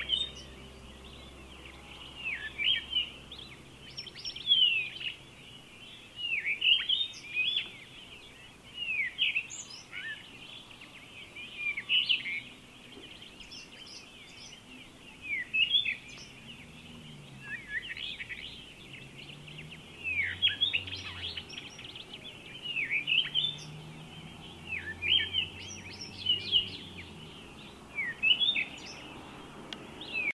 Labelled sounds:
Cape Robin-Chat (Cossypha caffra)
- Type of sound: song